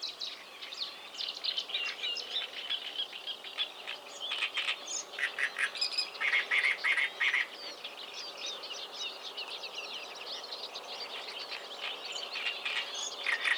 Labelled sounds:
Great Reed Warbler (Acrocephalus arundinaceus)
- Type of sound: song